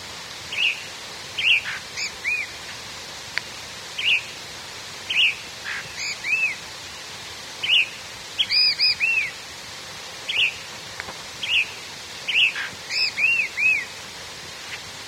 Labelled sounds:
Chilean Elaenia (Elaenia chilensis)
- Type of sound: dawn song